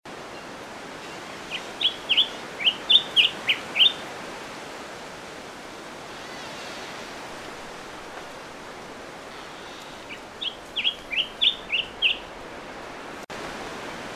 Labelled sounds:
Tooth-billed Tanager (Piranga lutea)
- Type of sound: song
- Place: Altos del Torreón, Altos de Cerro Azul, Panama
- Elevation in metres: 800
- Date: 2012-03-10
- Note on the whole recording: Windy. Apparently very rarely sings (first time I have heard it)